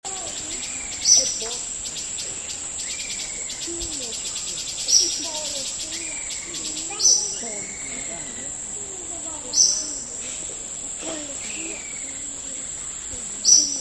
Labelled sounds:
Olive-faced Flatbill (Tolmomyias viridiceps)
- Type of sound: call, song
- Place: Exploramo Lodge, Peru
- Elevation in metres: 110
- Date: 2008-11-28 09:00